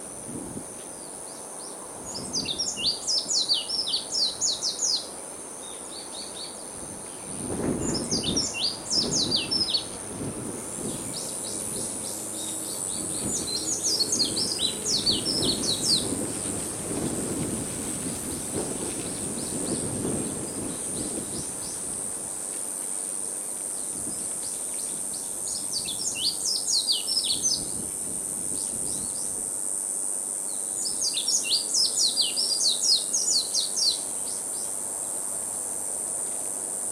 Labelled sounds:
Lowland White-eye (Zosterops meyeni)
- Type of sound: song
- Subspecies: batanis
- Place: Lanyu Township, Taitung County, Taiwan Province, Taiwan
- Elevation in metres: 200
- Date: 2014-05-13 10:28
- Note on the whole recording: standing and singing on a Horsetail Tree, 5-6 meters height